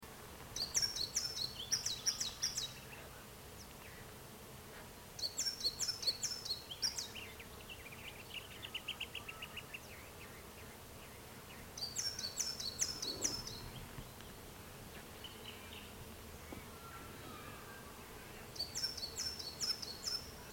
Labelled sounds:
Mistletoebird (Dicaeum hirundinaceum)
- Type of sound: song
- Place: You Yangs Regional Park, Geelong, Victoria, Australia
- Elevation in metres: 80
- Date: 2021-11-02 10:00
- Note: A bird singing in scrubland in the East Flat part of the park